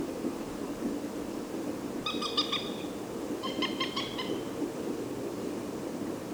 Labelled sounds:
Common Moorhen (Gallinula chloropus)
- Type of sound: call, flight call, nocturnal flight call
- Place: Great Britain (near Winchester), Hampshire, England, United Kingdom
- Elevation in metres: 40
- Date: 2021-03-16 23:17